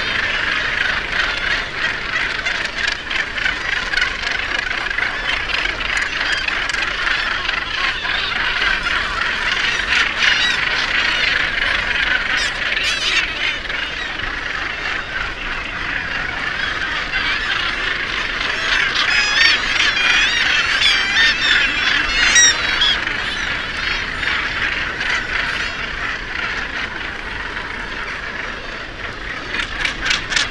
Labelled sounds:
Northern Gannet (Morus bassanus)